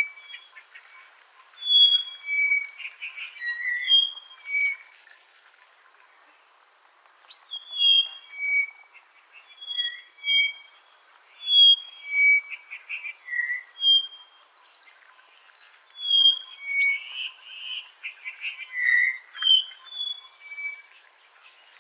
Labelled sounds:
Brown-throated Wattle-eye (Platysteira cyanea)